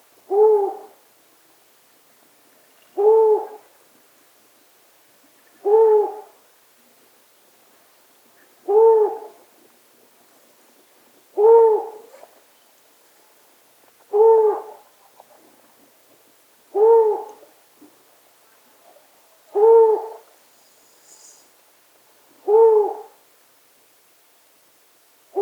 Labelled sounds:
Long-eared Owl (Asio otus)
- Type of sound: song